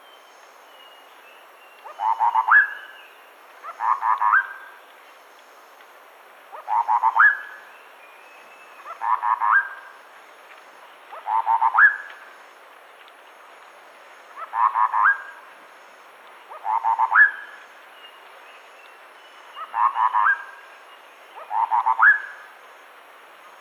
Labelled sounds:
White-browed Scimitar Babbler (Pomatorhinus schisticeps)